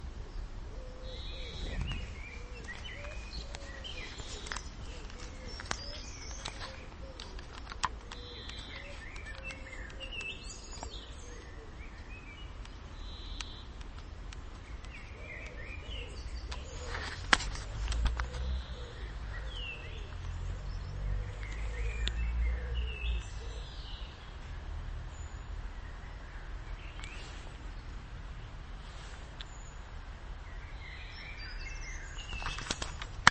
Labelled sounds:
Short-toed Treecreeper (Certhia brachydactyla)
- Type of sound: call, song
- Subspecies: brachydactyla
- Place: Gmina Kęty (near Kęty), Powiat oświęcimski, Małopolskie, Poland
- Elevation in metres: 280
- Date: 2021-05-18 12:05